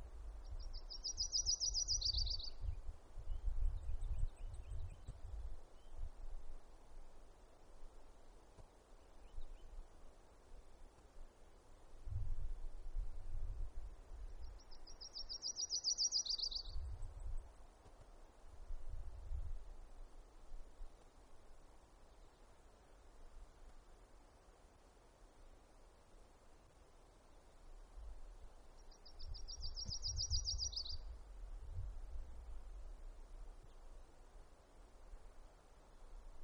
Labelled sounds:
Myrtle Warbler (Setophaga coronata)
- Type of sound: song
- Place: Walker Lake Swan Island, Alaska, United States
- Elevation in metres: 218
- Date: 2014-06-12